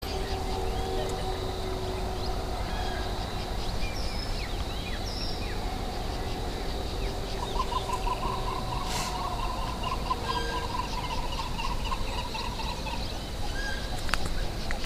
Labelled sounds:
Green Ibis (Mesembrinibis cayennensis)
- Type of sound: song
- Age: adult
- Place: Iporá, State of Goiás, Brazil
- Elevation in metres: 600
- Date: 2023-08-19 07:22
- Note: Royal road. A flock flying dams on "Mata-Gatos" creek. With Ana Flávia Dias Lopes and João Vitor Martins Peres